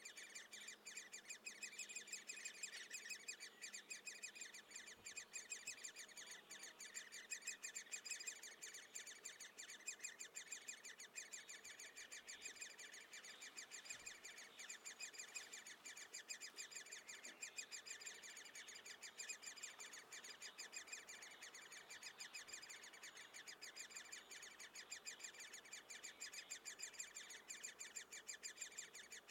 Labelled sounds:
Great Spotted Woodpecker (Dendrocopos major)
- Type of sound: begging call
- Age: nestling
- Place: Kudowa-Zdrój, Powiat kłodzki, Województwo dolnośląskie, Poland
- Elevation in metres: 380
- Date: 2023-05-31 19:30
- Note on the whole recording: nest-hole in the spruce, feeding: 1:14